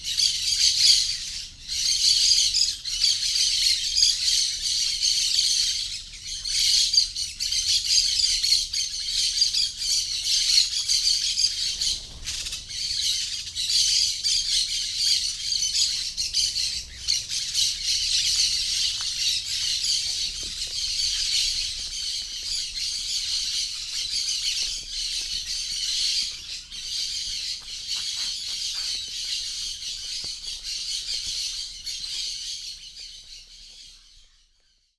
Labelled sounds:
Yellow-chevroned Parakeet (Brotogeris chiriri)
- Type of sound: song